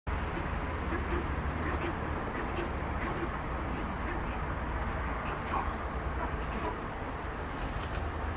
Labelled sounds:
Northern Bald Ibis (Geronticus eremita)
- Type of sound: call
- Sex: female, male
- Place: frontera, cádiz, andalucía, Spain
- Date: 2017-03-01